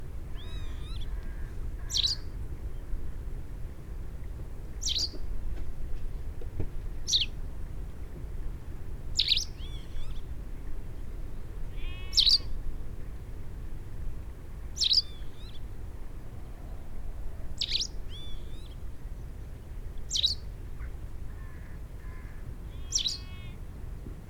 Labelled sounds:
White Wagtail (Motacilla alba)
- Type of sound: call
- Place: Kilchoman, Argyll and Bute, Scotland, United Kingdom
- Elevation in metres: 0
- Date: 2018-05-22 17:35